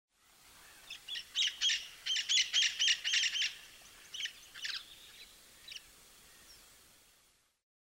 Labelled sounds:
Scaly-headed Parrot (Pionus maximiliani)
- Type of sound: call
- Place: Serrania de Acambuco, Tartagal, Salta, Argentina
- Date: 2005-03-23